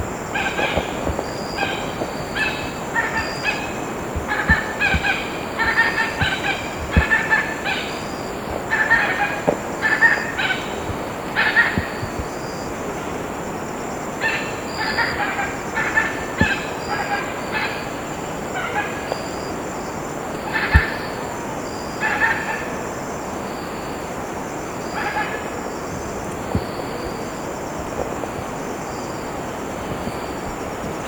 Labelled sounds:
Sulawesi Hornbill (Rhabdotorrhinus exarhatus)
- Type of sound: call
- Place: Dumoga Bone National Park, Sulawesi, Indonesia
- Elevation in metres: 1300
- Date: 1997-07-23
- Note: Filtered out some high-frequency noise